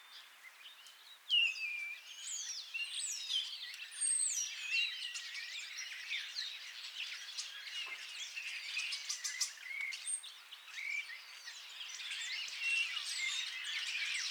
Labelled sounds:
Common Starling (Sturnus vulgaris)
- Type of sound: call, song
- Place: Leszno, Leszno, Wielkopolskie, Poland
- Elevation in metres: 100
- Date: 2020-09-18 11:42
- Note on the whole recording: Comments: Flock of common starlings on a tree. Behaviour: Calling and singing from a tree, jumping from branch to branch. Recording modifications: Gain +15. Hpf 2000Hz 12dB. ZOOM H1n. Modified using Audacity